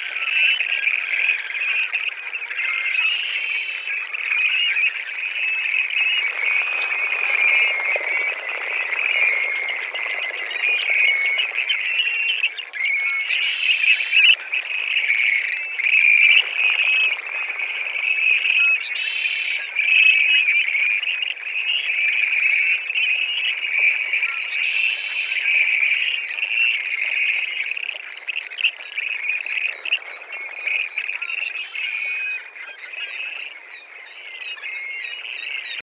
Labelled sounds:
Clark's Grebe (Aechmophorus clarkii)
- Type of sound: call